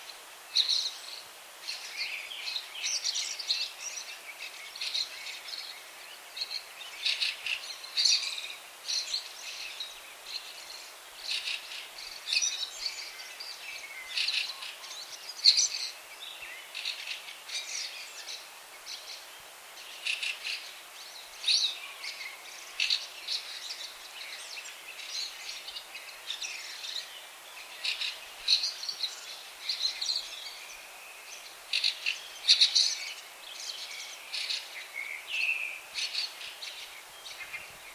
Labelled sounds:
Fieldfare (Turdus pilaris)
- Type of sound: song
- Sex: male
- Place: Gmina Wilków (near Zarudki), Opole Lubelskie County, Lublin Voivodeship, Poland
- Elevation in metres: 120
- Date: 2014-04-17 05:30
- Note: Typical song, right after sunrise